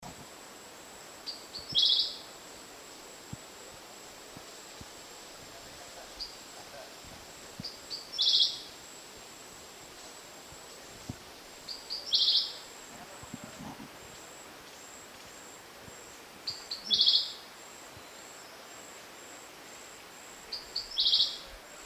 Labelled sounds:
Cabanis's Wren (Cantorchilus modestus)
- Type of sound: call
- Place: Rancherías, Chinandega, Nicaragua
- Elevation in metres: 700
- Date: 2015-08-18 09:30